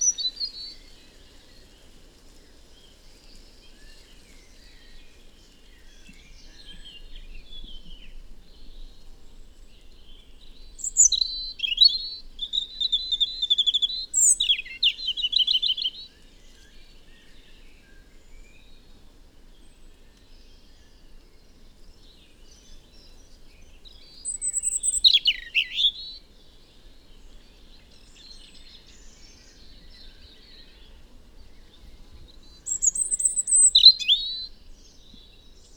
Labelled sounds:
European Robin (Erithacus rubecula)
- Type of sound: song